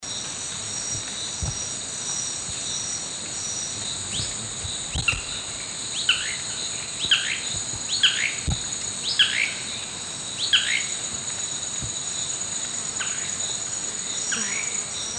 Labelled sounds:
Blue-crowned Manakin (Lepidothrix coronata)
- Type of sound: call
- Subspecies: coronata
- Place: Pastaza: Churunalpi, 5 km N Canelos, Ecuador
- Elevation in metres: 600
- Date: 1996-09-10 16:20